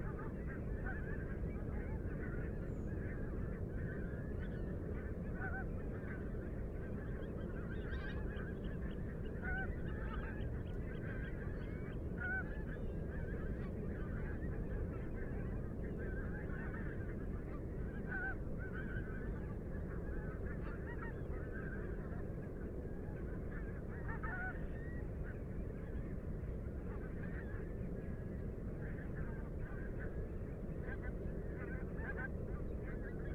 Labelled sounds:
Pink-footed Goose (Anser brachyrhynchus)